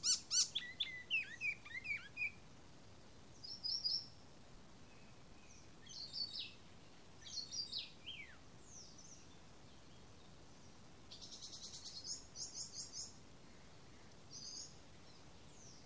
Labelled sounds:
Icterine Warbler (Hippolais icterina)
- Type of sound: song